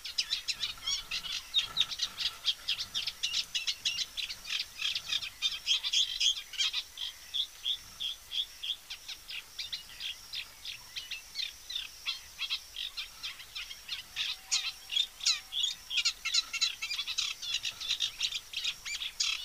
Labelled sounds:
African Reed Warbler (Acrocephalus baeticatus)
- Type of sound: song